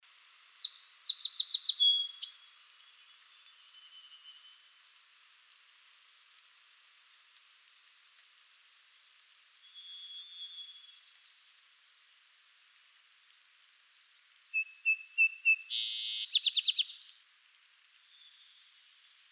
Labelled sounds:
Song Sparrow (Melospiza melodia)
- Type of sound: song
- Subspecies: inexspectata
- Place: Fish Creek, near Hyder, Alaska, United States
- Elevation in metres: 40
- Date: 2014-06-23 14:42